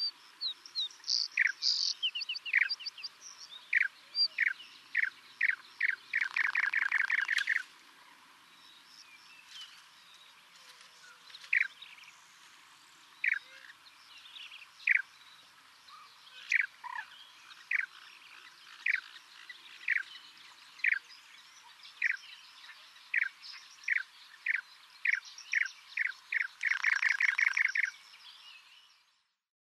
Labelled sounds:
Little Rush Warbler (Bradypterus baboecala)
- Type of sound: song